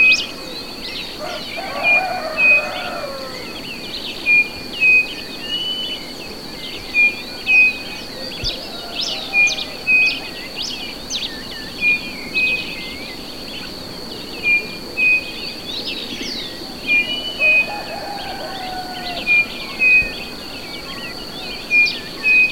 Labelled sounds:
Striped Cuckoo (Tapera naevia)
- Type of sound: call